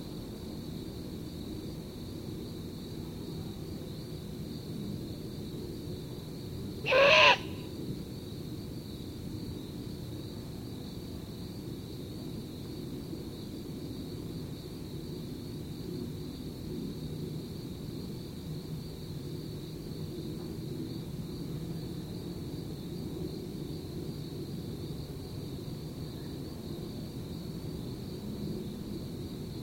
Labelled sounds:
Great Horned Owl (Bubo virginianus)
- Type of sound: begging call